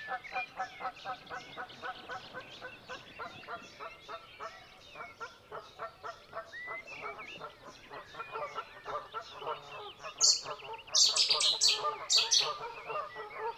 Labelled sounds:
Cetti's Warbler (Cettia cetti)
- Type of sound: song